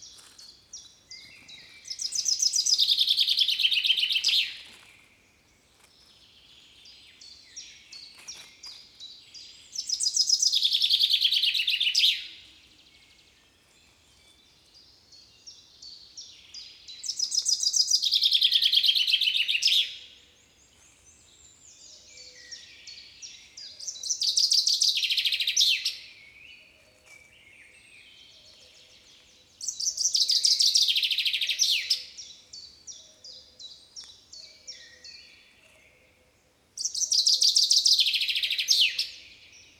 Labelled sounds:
Common Chaffinch (Fringilla coelebs)
- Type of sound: song